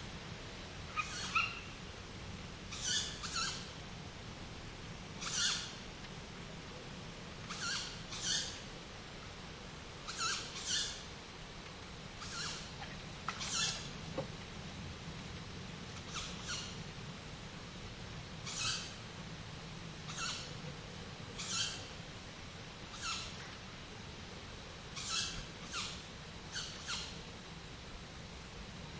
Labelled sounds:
Tawny Owl (Strix aluco)
- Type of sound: begging call